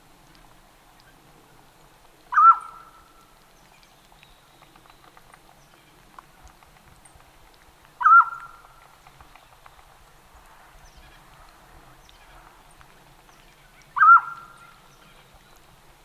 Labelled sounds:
Mountain Quail (Oreortyx pictus)